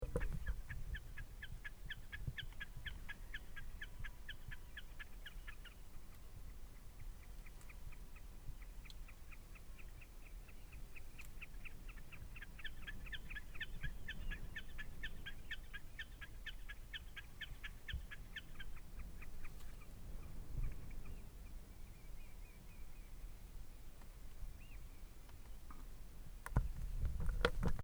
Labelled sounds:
Common Snipe (Gallinago gallinago)
- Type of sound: call
- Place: Laxfirth, Shetland Islands, Scotland, United Kingdom
- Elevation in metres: 10
- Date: 2019-05-08 10:00
- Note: Calls from bird on fence post